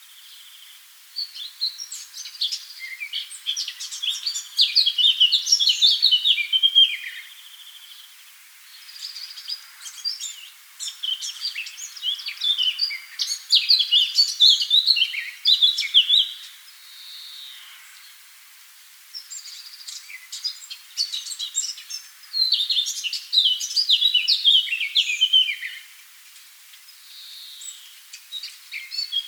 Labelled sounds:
Eurasian Blackcap (Sylvia atricapilla)
- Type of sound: song